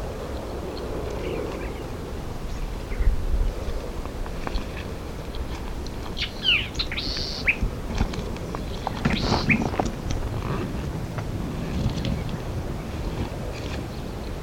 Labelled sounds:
White-eyed Vireo (Vireo griseus)
- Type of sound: song